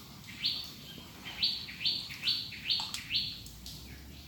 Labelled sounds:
Broad-billed Flycatcher (Myiagra ruficollis)
- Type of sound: song
- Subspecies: mimikae
- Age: adult
- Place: East Point, Darwin Municipality, Northern Territory, Australia
- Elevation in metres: 20
- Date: 2021-10-30 06:58
- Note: "chew-it, chew-it, chew-it" vocalisation